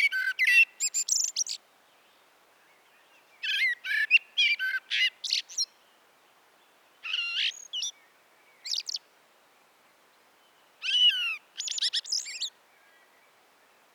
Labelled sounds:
Common Blackbird (Turdus merula)
- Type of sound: song